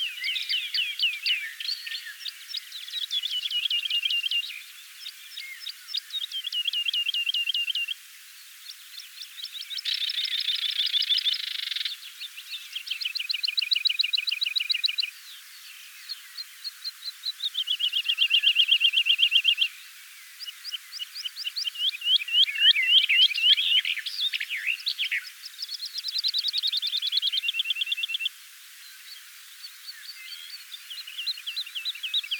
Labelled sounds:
Woodlark (Lullula arborea)
- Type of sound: song